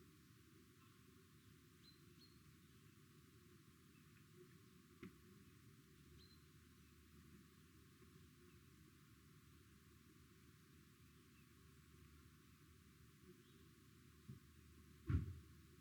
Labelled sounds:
Common Chaffinch (Fringilla coelebs)